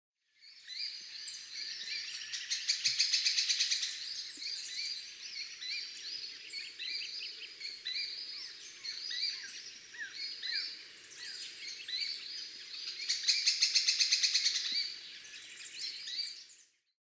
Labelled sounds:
Buff-browed Foliage-gleaner (Syndactyla rufosuperciliata)
- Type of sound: song
- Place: Santa Laura pass, Salta, Argentina
- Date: 2013-10-16 06:00